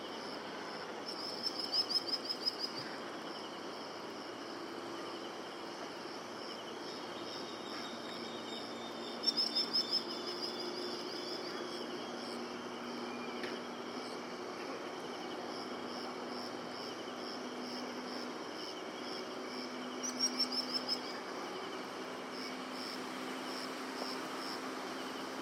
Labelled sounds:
Common Sandpiper (Actitis hypoleucos)
- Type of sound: call
- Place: Bizana (near Port Edward), Ugu District Municipality, KwaZulu-Natal, South Africa
- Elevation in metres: 10
- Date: 2018-03-25 07:00
- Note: Three calls from a Common Sandpiper, with a Water Thick-kneed heard briefly halfway through the sound clip. Bird seen coming in to roost after dark and landing on a rock on the side of the river